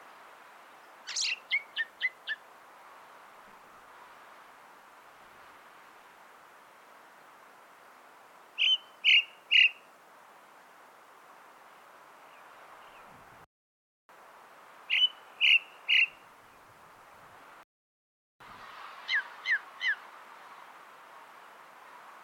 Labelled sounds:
Ring Ouzel (Turdus torquatus)
- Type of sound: song
- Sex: male
- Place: Śnieżnik (mountain peak), Kłodzko County, Lower Silesian Voivodeship, Poland
- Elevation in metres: 1400
- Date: 2022-05-11 10:50
- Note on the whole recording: windy day, 5 separate fragments (cut space), hilltop with small spruces